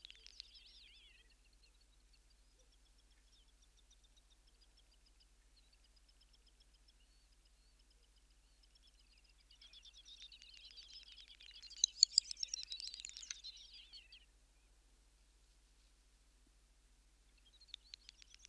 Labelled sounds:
Great Snipe (Gallinago media)